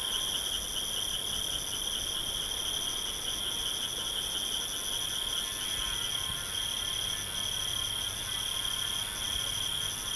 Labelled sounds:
Large Conehead (Ruspolia nitidula)
- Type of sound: calling song
- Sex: male
- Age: adult
- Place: Sardinia, Siniscola, S.Ubaldo, loc1, Italy
- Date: 1999-07-29
- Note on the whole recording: with Hyla and Caprimulgus, 25°C, social: m